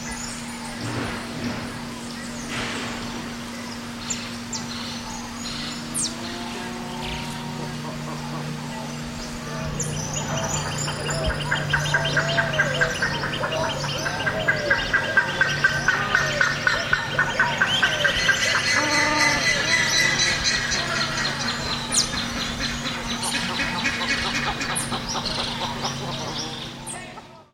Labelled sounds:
Buff-necked Ibis (Theristicus caudatus)
- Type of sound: song